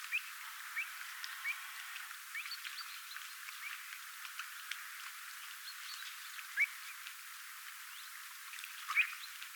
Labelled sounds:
Pied Avocet (Recurvirostra avosetta)
- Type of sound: flight call
- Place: Momas, Pyrénées-Atlantiques, Nouvelle-Aquitaine, France
- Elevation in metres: 150
- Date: 2023-03-06 16:30